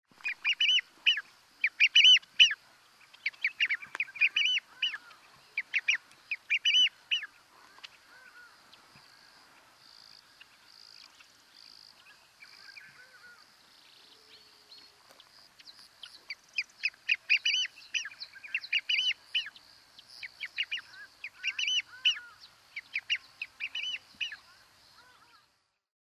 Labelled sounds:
Red-winged Francolin (Scleroptila levaillantii)
- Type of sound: song
- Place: Underberg area, Kwazulu-Natal, South Africa
- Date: 2014-10-28 07:00